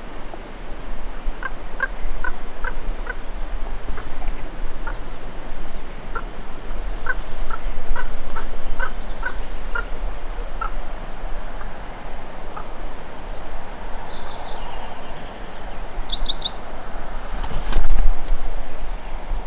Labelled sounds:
MacGillivray's Warbler (Geothlypis tolmiei)
- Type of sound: song